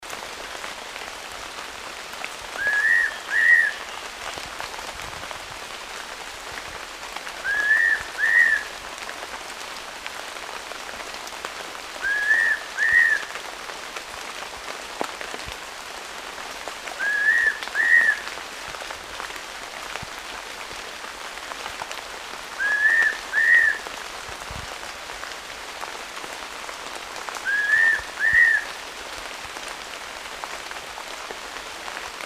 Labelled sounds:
Fairy Pitta (Pitta nympha)
- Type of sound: song
- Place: Huben, Taiwan
- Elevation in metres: 270
- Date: 2009-04-26 15:30